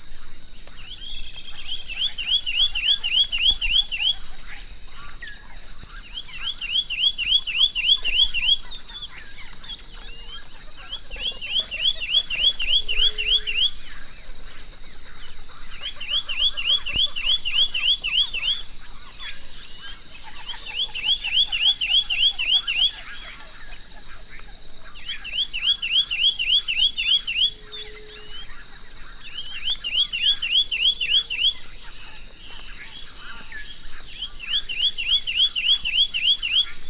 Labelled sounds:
Lemon-chested Greenlet (Hylophilus thoracicus)
- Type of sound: song